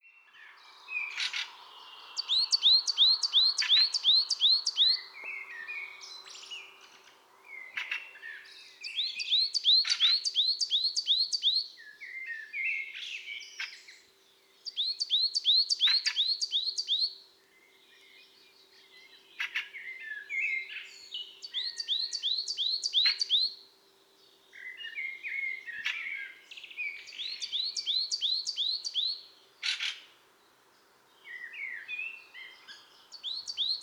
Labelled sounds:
Coal Tit (Periparus ater)
- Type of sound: song
- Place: Holm, Sømna, Nordland, Norway
- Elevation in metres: 20
- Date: 2021-06-05 20:40